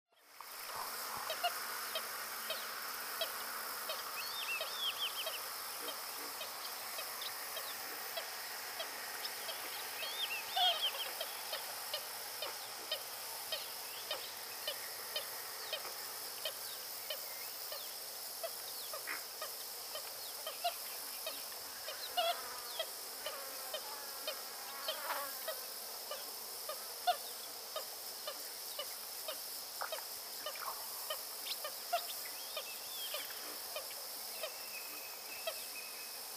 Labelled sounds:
Purple Gallinule (Porphyrio martinica)
- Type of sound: call
- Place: Orlando Wetlands, Christmas, Orange County, Florida, United States
- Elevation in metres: 0
- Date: 2014-08-29 08:33
- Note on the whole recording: adult calling large young away from me as they all move away further into the marsh